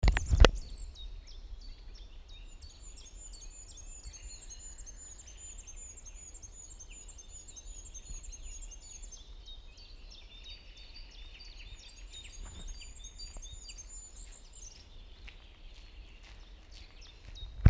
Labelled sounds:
Goldcrest (Regulus regulus)
- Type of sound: song
- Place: Gmina Gostyń (near Gostyn), gostyński, wielkopolskie, Poland
- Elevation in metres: 100
- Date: 2019-05-01 08:00